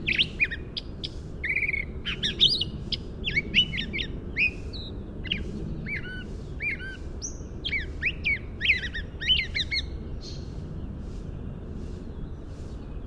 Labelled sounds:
Curve-billed Thrasher (Toxostoma curvirostre)